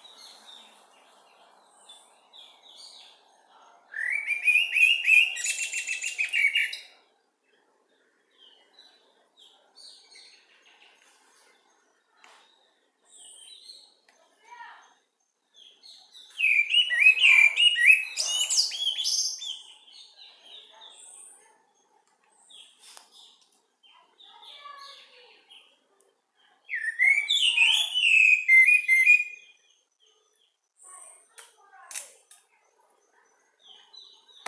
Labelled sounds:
Indian Blackbird (Turdus simillimus)
- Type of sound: song